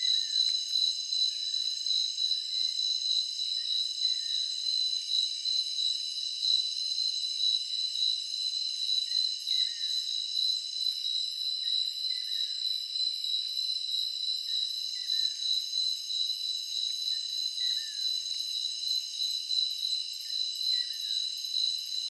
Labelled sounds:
Malaysian Eared Nightjar (Lyncornis temminckii)
- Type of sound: flight call
- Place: Panti Bird Sanctuary, Johor, Malaysia
- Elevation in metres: 10
- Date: 2023-09-03 06:30